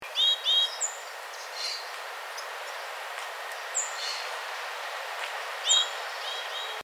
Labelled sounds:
Yellow-crowned Euphonia (Euphonia luteicapilla)
- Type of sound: call
- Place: Rio Guanabano, Chiriqui Province, Panama
- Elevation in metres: 0
- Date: 2009-03-22 17:00